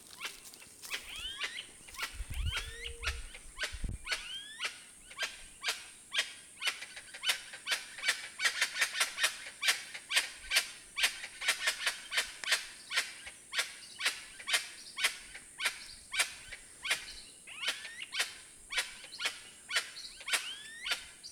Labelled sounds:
Colombian Chachalaca (Ortalis columbiana)
- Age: adult
- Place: Puerto Boyacá, Boyacá, Colombia
- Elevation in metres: 140
- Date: 2020-07-22 14:30